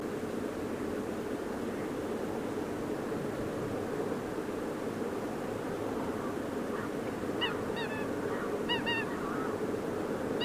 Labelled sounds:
Eurasian Coot (Fulica atra)
- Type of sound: call, nocturnal flight call
- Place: Driel, Overbetuwe, Gelderland, Netherlands
- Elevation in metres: 10
- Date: 2018-04-29 00:45